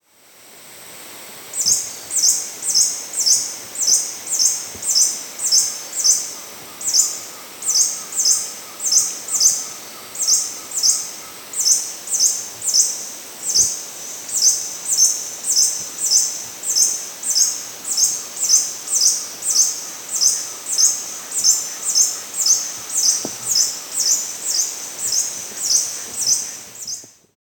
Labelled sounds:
Great-billed Hermit (Phaethornis malaris)
- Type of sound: song
- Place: Confluence Kounana-Orapu, French Guiana
- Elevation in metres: 20
- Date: 2022-05-09 16:00